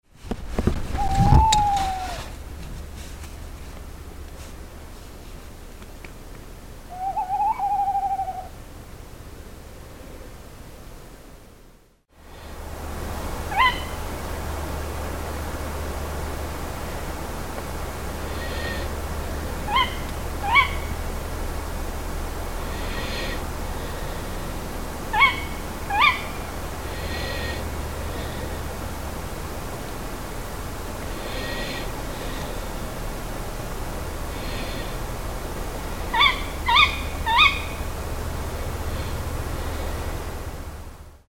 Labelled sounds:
Tawny Owl (Strix aluco)
- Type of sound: call, song
- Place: Falsterbo, Folkparken (behind church and east of), Sweden
- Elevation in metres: 10
- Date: 2019-09-04 04:40